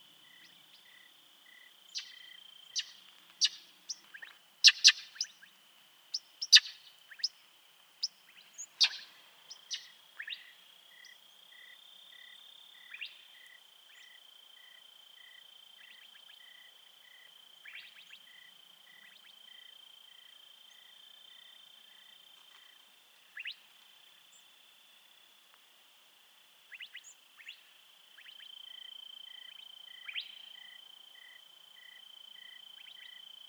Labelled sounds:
Curve-billed Thrasher (Toxostoma curvirostre)
- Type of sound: call